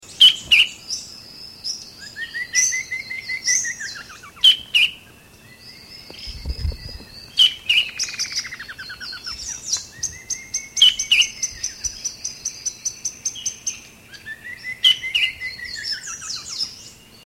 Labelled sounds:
Ferruginous Antbird (Drymophila ferruginea)
- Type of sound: song
- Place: Boa Nova, Wet Forest, state of Bahia, Brazil
- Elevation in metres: 850
- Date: 2005-10-06 7:30